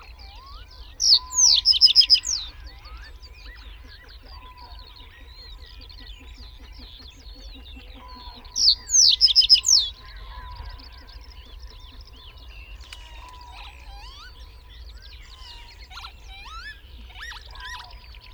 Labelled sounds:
Common Reed Bunting (Emberiza schoeniclus)
- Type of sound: song